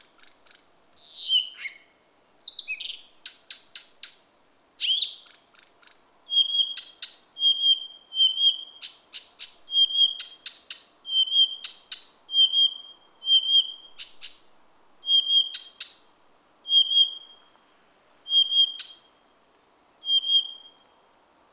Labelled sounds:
Blyth's Reed Warbler (Acrocephalus dumetorum)